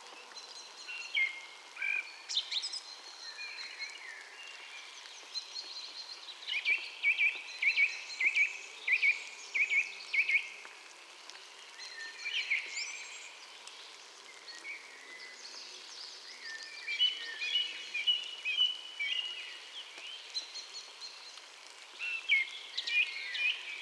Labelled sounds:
Song Thrush (Turdus philomelos)
- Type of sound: song